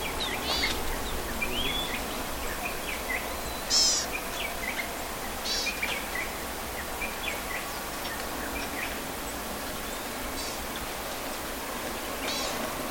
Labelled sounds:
Tropical Gnatcatcher (Polioptila plumbea)
- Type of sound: call
- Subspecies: maior
- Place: Maranon Valley, Balsas, Amazonas, Peru
- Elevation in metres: 1000
- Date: 2014-05-16 12:00